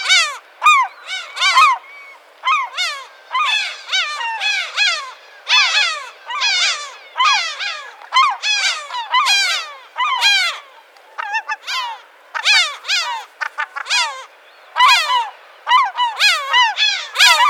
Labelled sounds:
Slaty-backed Gull (Larus schistisagus)
- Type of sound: call